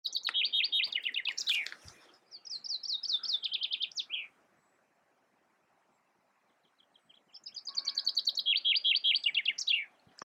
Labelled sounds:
Common Chaffinch (Fringilla coelebs)
- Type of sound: song
- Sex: male
- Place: Campo (Vallemaggia), Vallemaggia, Ticino, Switzerland
- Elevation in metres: 1400
- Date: 2017-06-17 08:30